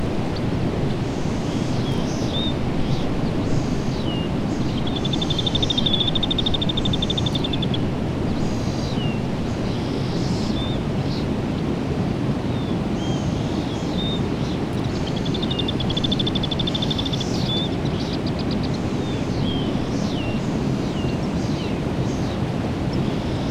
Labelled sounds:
Plain-breasted Earthcreeper (Upucerthia jelskii)
- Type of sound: song
- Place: Putre, Chile
- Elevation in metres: 3600
- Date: 2005-12-09 07:30
- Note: track T603. Certainty: 95%. Habitat: edge of fields in scrub above village. Weather: Clear, sunny. Distance to observer: 15m. Id-ed by: Sight. Sex of main vocalizer: ?. Number vocalizing: 1